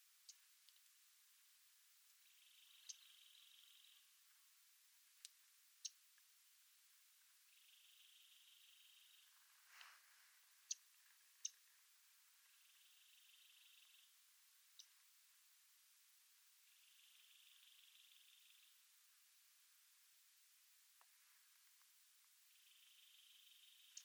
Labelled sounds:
Black-throated Grey Warbler (Setophaga nigrescens)